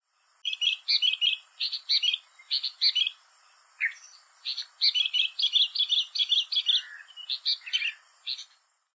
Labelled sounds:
Sooty-headed Bulbul (Pycnonotus aurigaster)
- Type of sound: begging call
- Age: juvenile
- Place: Kuala Kubu Bharu, Selangor, Malaysia
- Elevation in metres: 60
- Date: 2021-09-30 08:30